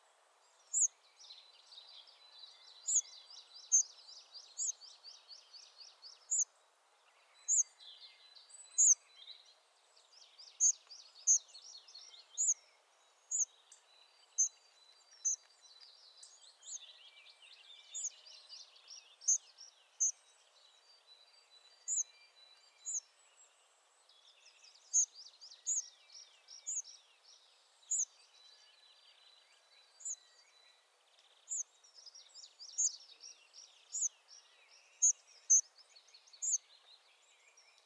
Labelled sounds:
Hawfinch (Coccothraustes coccothraustes)
- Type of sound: call
- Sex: female
- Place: Askö, Västerås, Sweden
- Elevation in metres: 10
- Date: 2015-04-28 06:50
- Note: Calls from a bird perched in a pine at the edge of the forest